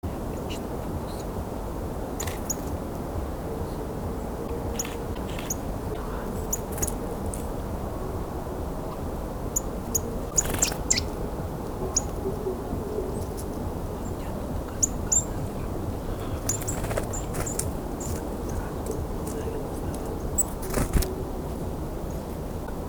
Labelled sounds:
Eurasian Nuthatch (Sitta europaea)
- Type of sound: call
- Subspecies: asiatica
- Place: Cheboksary, Zvenigovsky District, Mari El Republic, Russian Federation
- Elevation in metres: 60
- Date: 2014-03-02 13:00